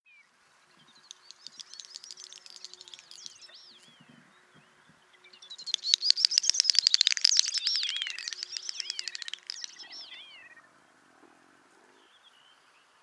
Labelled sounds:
Great Snipe (Gallinago media)
- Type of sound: song
- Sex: male
- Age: adult
- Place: Skjellbreid, Lierne Municipality, Trøndelag, Norway
- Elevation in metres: 650
- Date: 2020-06-20 23:10